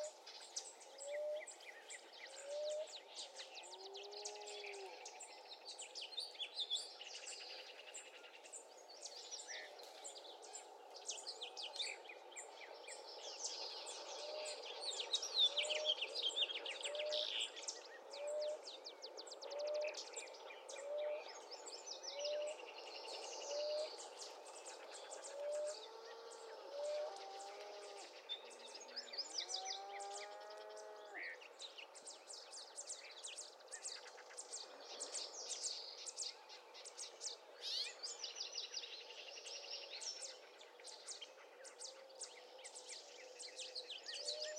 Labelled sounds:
Common Ground Dove (Columbina passerina)
- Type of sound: song